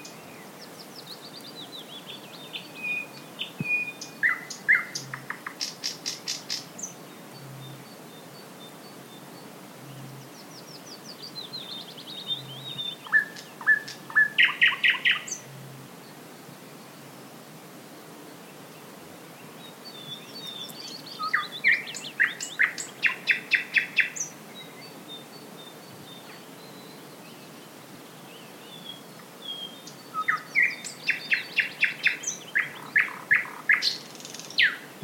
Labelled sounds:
Thrush Nightingale (Luscinia luscinia)
- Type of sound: song